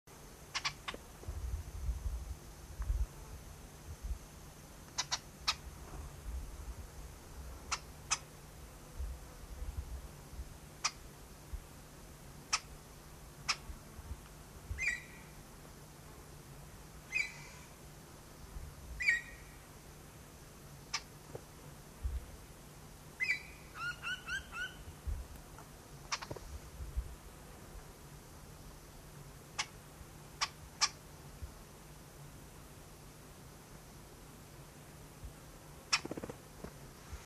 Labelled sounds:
Western Crested Berrypecker (Paramythia olivacea)
- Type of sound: call
- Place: near Lake Habbema, Snow Mountains, Papua, Indonesia
- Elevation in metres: 3250
- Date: 2002-06-10 11:00